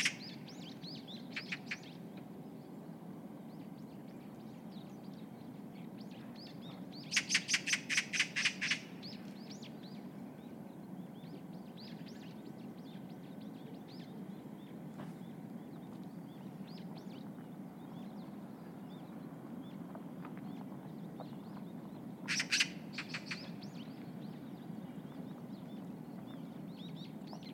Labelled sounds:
Oriental Magpie (Pica serica)
- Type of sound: call